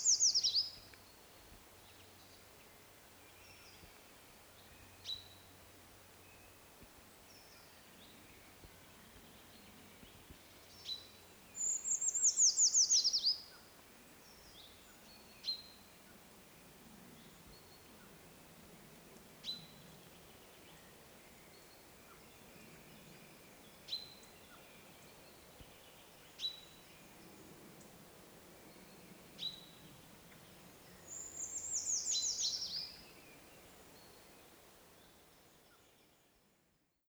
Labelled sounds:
Eurasian Treecreeper (Certhia familiaris)
- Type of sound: song